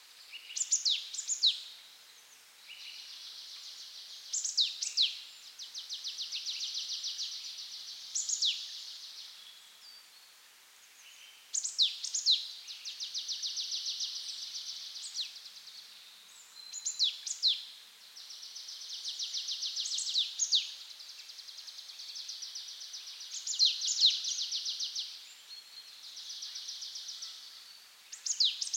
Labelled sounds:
Marsh Tit (Poecile palustris)